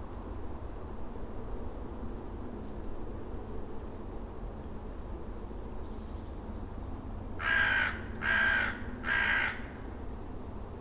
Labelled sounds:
Hooded Crow (Corvus cornix)
- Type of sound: call